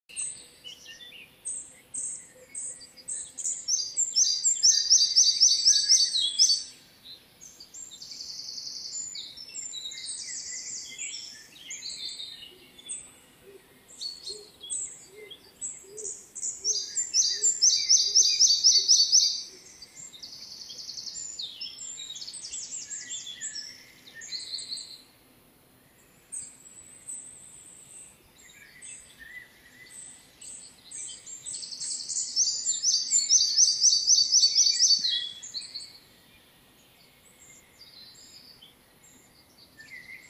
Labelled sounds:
Red-breasted Flycatcher (Ficedula parva)
- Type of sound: song
- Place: Oder-Spree (near Grunow-Dammendorf), Brandenburg, Germany
- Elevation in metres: 80
- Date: 2019-05-24 06:23